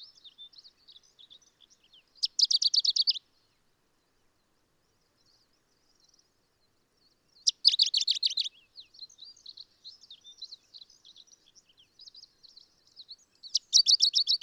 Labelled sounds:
Tickell's Leaf Warbler (Phylloscopus affinis)
- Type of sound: song